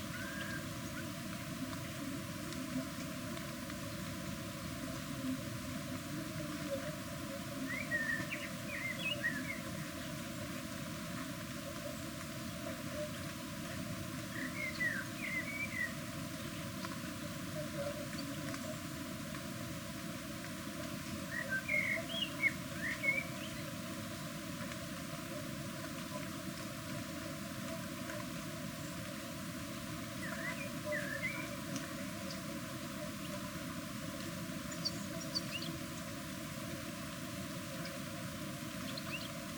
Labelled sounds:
Common Blackbird (Turdus merula)